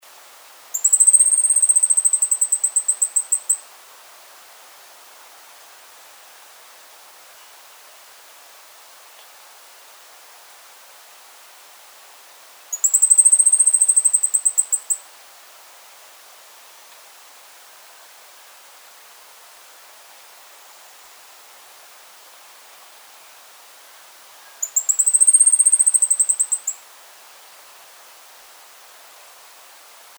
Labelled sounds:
Green-and-black Fruiteater (Pipreola riefferii)
- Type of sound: song
- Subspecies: occidentalis
- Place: Tandayapa Valley, Pichincha, Ecuador
- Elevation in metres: 2250
- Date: 2001-02-10 09:00